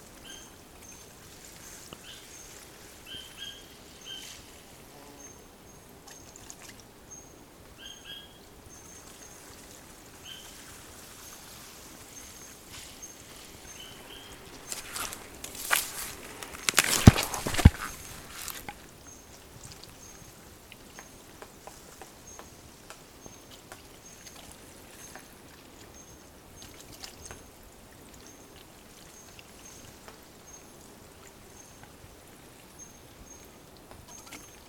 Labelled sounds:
Blackish Tapaculo (Scytalopus latrans)
- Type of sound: song
- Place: El Calvario, Meta, Colombia
- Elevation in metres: 2139
- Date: 2017-10-01 15:53
- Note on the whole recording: Recording not modified. Pristine forest, unidentified sex